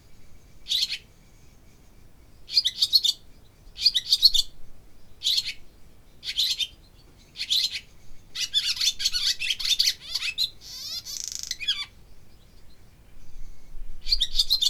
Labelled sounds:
Barn Swallow (Hirundo rustica)
- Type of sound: call